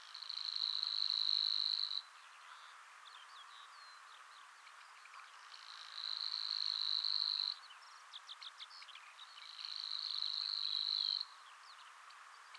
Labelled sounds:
Savi's Warbler (Locustella luscinioides)
- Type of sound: song